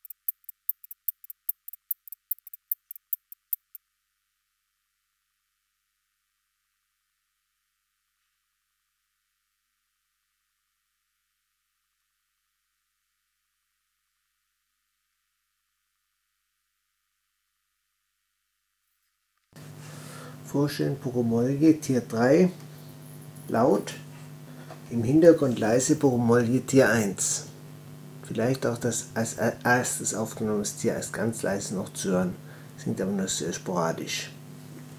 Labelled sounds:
Hvar Saw Bush-cricket (Barbitistes kaltenbachi)
- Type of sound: calling song